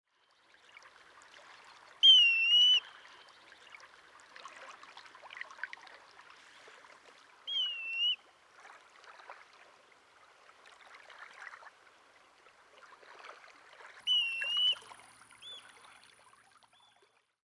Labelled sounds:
Grey Plover (Pluvialis squatarola)
- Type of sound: call
- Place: Enebågsudden, Brevik, Västergötland, Sweden
- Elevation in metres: 90
- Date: 2017-08-08 18:19